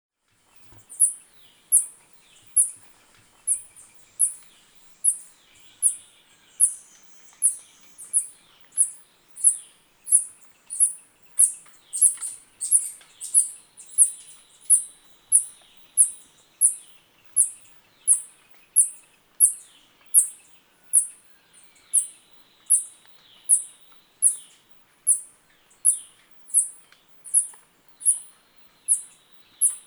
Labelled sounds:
Dusky Bush Tanager (Chlorospingus semifuscus)
- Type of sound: song
- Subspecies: semifuscus
- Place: Tandayapa Pass, Pichincha, Ecuador
- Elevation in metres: 1900
- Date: 2012-02-16 7:40